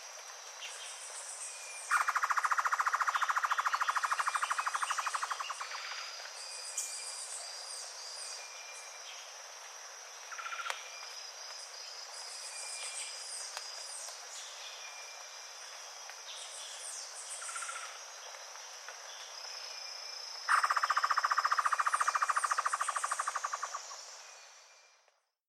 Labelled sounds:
Great Antshrike (Taraba major)
- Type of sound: call
- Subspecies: transandeanus
- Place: Reserva Mangaloma, Pichincha, Ecuador
- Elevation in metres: 850
- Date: 2015-04-02 07:30